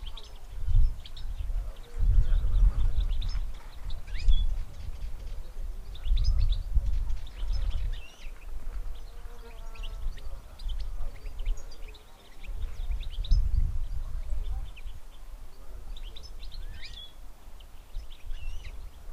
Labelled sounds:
European Goldfinch (Carduelis carduelis)